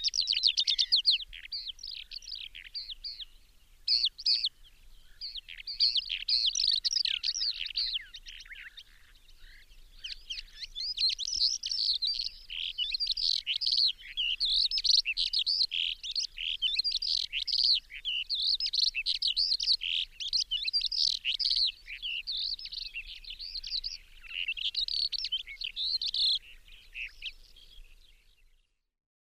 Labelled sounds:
Calandra Lark (Melanocorypha calandra)
- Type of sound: song